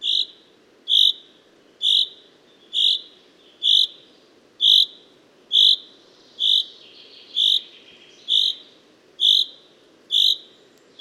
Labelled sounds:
Common Chaffinch (Fringilla coelebs)